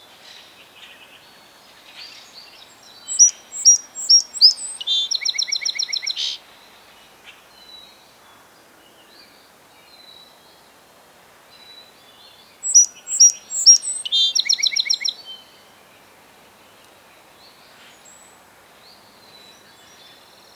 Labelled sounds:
Song Sparrow (Melospiza melodia)
- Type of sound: song